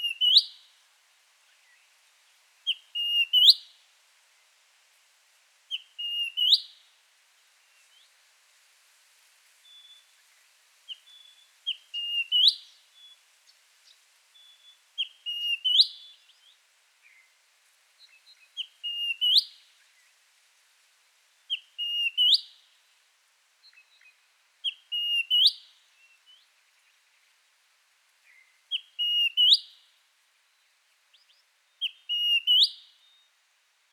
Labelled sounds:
Southern Scrub Robin (Drymodes brunneopygia)
- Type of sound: song